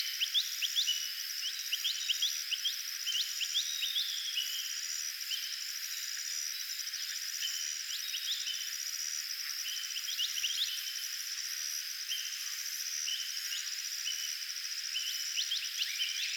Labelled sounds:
Black-headed Apalis (Apalis melanocephala)
- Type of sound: call
- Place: Vikongwa camp and general area, Ndundulu, Udzungwa Mts, Tanzania
- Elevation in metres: 1410
- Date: 2018-11-02 09:33